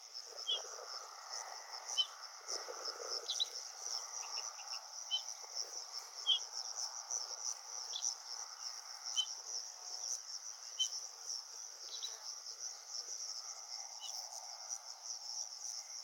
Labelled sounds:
Black-headed Bunting (Emberiza melanocephala)
- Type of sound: alarm call
- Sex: male
- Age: adult
- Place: Velika Kopanica, Općina Velika Kopanica, Brodsko-posavska županija, Croatia
- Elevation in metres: 80
- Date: 2022-07-02 18:30
- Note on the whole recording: first confirmed breeding for eastern Croatia, Slavonia region; the male alarming, situated on tall weeds, the female and a fledged juvenile present nearby